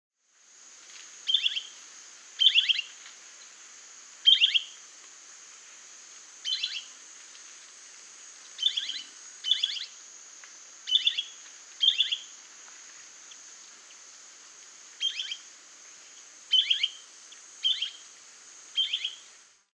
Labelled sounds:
Yellow-throated Flycatcher (Conopias parvus)
- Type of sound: call
- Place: Sabanitas, Inirida, Guainia, Colombia
- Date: 2021-11-23 08:00